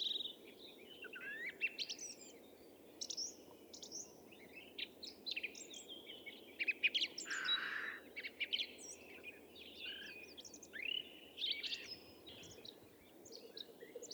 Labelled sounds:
Black Grouse (Lyrurus tetrix)
- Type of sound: lekking